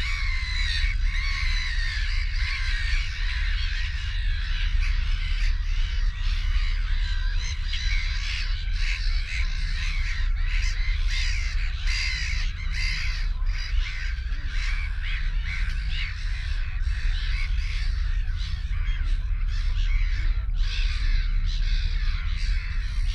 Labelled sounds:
Black-headed Gull (Chroicocephalus ridibundus)
- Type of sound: call